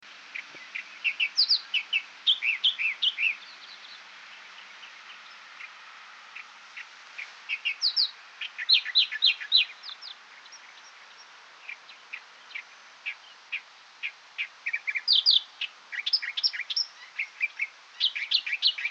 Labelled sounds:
Australian Reed Warbler (Acrocephalus australis)
- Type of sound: song
- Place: Pitt Town Lagoon, New South Wales, Australia
- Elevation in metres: 0
- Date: 1992-11-26 11:15